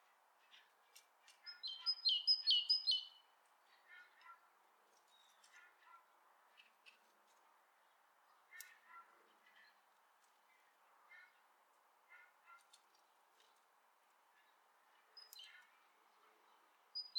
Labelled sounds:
Great Tit (Parus major)
- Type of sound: song